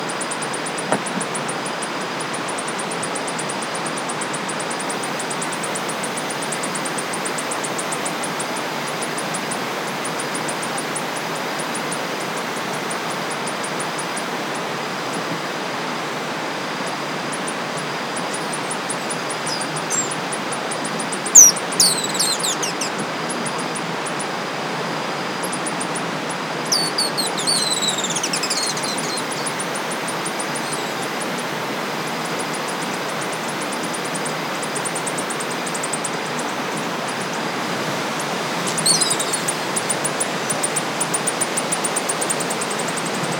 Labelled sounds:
Marvelous Spatuletail (Loddigesia mirabilis)
- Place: Valera (near Cocachimba), Provincia de Bongará, Amazonas, Peru
- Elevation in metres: 1800
- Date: 2023-10-27 07:00